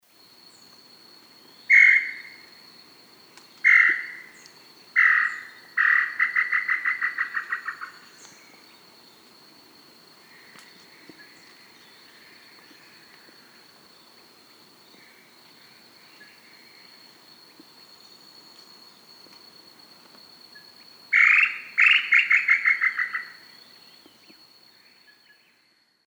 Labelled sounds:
Tataupa Tinamou (Crypturellus tataupa)
- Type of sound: song
- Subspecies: lepidotus
- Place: Chapada Diamantina. Bonito, Brazil
- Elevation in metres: 1000
- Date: 1999-05-06 07:50
- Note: Fazenda da Mata Doida. Humid forest